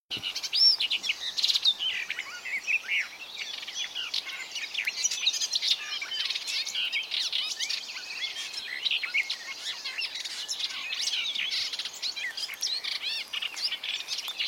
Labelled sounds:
Garden Warbler (Sylvia borin)
- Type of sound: song
- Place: Vouillé, Vienne, Nouvelle-Aquitaine, France
- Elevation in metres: 130
- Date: 2020-04-24 10:30
- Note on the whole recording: Mixed forest, regenerating plot